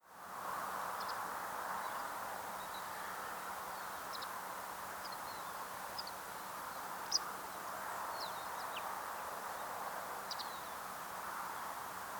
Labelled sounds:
White Wagtail (Motacilla alba)
- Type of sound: flight call
- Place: Leusden, Leusden, Utrecht, Netherlands
- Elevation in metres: 10
- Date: 2019-10-27 08:54
- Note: the call at 7 seconds in a mixed group